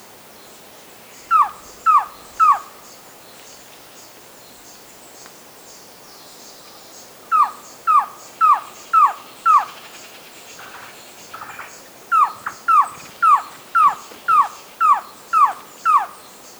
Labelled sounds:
Mountain Trogon (Trogon mexicanus)
- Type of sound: song